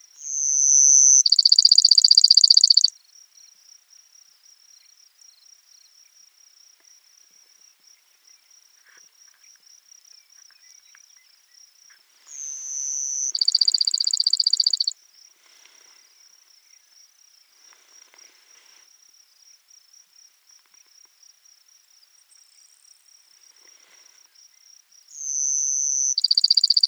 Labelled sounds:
Brewer's Sparrow (Spizella breweri)
- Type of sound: song